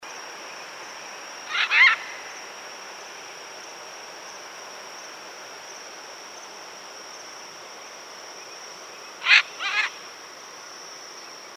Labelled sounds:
Red-and-green Macaw (Ara chloropterus)
- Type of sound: flight call
- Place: Vila Bela da Santíssima Trindade, MG. Parque Estadual Serra de Ricardo Franco, Brazil
- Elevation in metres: 240
- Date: 2003-03-24 06:03